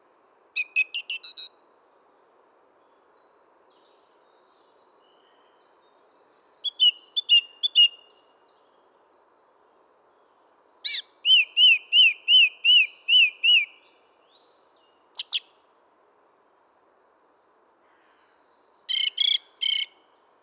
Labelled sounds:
Song Thrush (Turdus philomelos)
- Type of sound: song